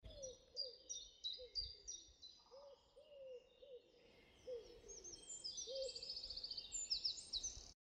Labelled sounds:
Common Wood Pigeon (Columba palumbus)
- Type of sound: call
- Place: Gmina Pszczyna, pszczyński, śląskie, Poland
- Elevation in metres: 260
- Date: 2016-04-13 07:30